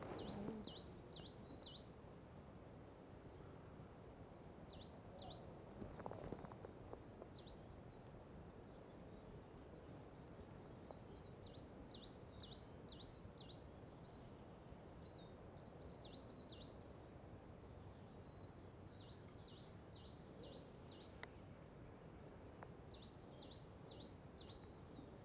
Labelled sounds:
Coal Tit (Periparus ater)
- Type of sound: song
- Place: Myslivka, Dolyns'kyi district, Ivano-Frankivsk Oblast, Ukraine
- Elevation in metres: 1300
- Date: 2023-04-29 12:00